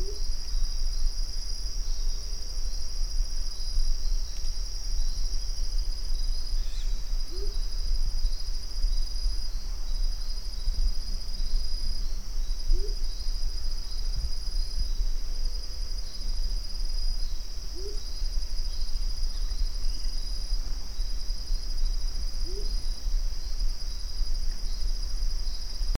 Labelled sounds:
Whooping Motmot (Momotus subrufescens)
- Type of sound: call